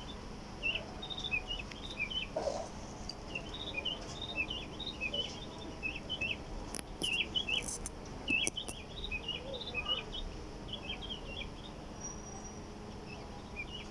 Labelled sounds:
Senegal Eremomela (Eremomela pusilla)
- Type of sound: song